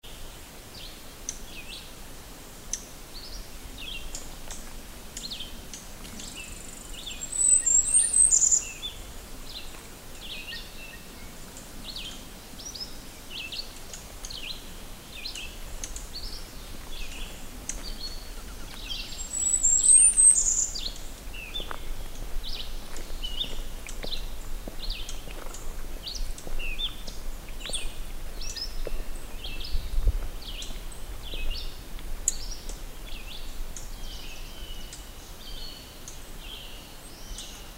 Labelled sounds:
Blackburnian Warbler (Setophaga fusca)
- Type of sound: song
- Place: Cherohala Skyway, North River Rd, Cherokee National Forest, North Carolina, United States
- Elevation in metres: 1350
- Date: 2011-05-29